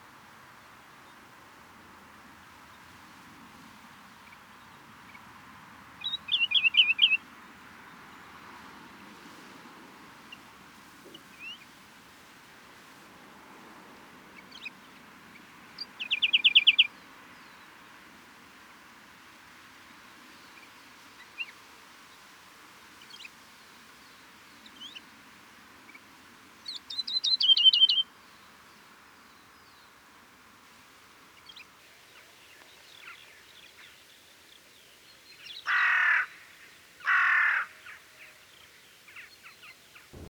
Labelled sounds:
Woodlark (Lullula arborea)
- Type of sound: call